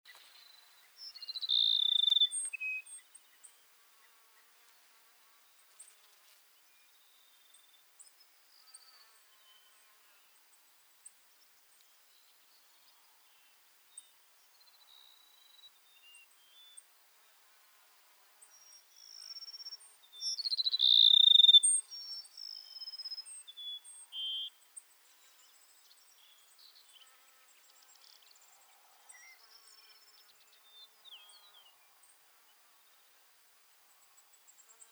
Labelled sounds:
Cassin's Sparrow (Peucaea cassinii)
- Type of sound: song
- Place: Rodeo, Hidalgo County, New Mexico, United States
- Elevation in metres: 1200
- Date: 2011-08-14 08:18
- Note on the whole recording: divided cut, 1st part